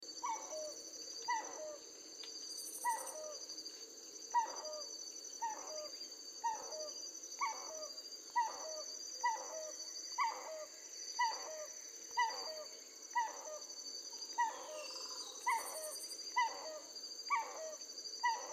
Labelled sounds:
Spix's Guan (Penelope jacquacu)
- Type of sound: call
- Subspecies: jacquacu
- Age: adult
- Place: RN Chuchini, Beni Department, Bolivia
- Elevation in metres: 150
- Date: 2021-11-10 05:34
- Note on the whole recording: calling from the canopy